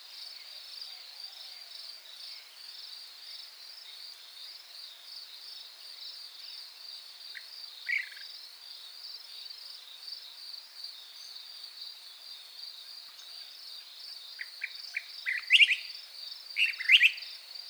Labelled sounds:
Brown-crested Flycatcher (Myiarchus tyrannulus)